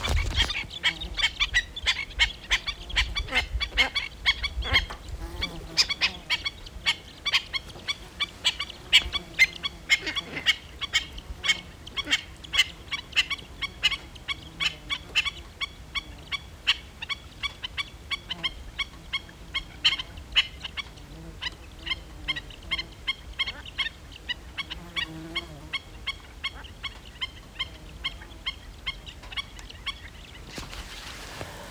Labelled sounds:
Black-necked Stilt (Himantopus mexicanus)
- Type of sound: call
- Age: adult, juvenile
- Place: Bear River Migratory Bird Refuge, Box Elder County, UT, United States
- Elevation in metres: 1300
- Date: 2022-09-06 13:30
- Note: Natural vocalization from several individuals in a wet grassy edge area